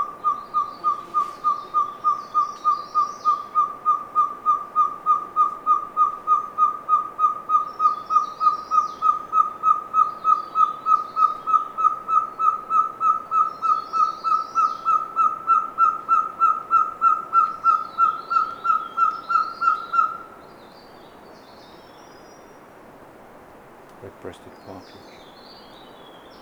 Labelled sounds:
Red-breasted Partridge (Arborophila hyperythra)
- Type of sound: song